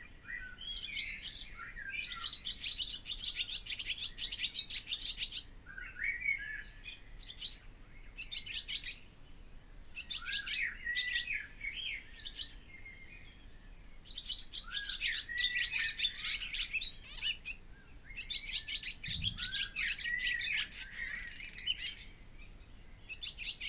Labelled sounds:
Barn Swallow (Hirundo rustica)
- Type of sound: song